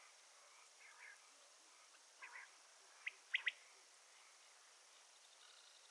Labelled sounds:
Common Quail (Coturnix coturnix)
- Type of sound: song
- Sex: male
- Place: Lawki Swamp, Biebrza NP, Gm. Trzcianne, moniecki, podlaskie, Poland
- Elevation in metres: 100
- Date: 2020-06-17 1:20